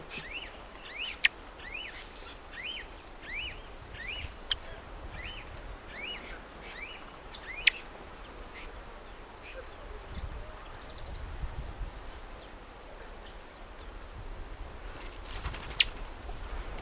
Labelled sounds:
Tristan Thrush (Turdus eremita)
- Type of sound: call
- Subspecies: procax
- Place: Nightingale Island, United Kingdom
- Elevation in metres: 190
- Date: 2016-04-10 10:00